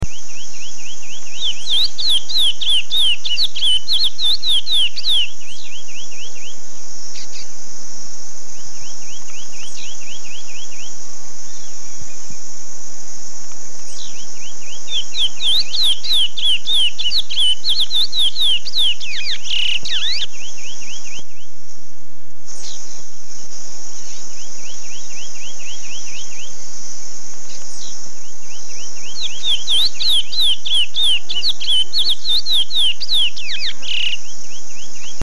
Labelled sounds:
Chestnut-bellied Seed Finch (Sporophila angolensis)
- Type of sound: song
- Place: Reserva Ecológica de Guapiaçu, RJ, Brazil
- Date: 2007-04-02 8:35